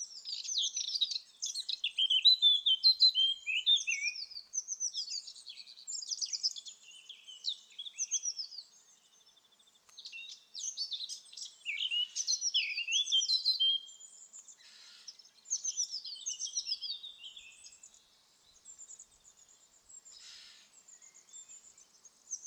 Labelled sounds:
Eurasian Blackcap (Sylvia atricapilla)
- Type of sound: song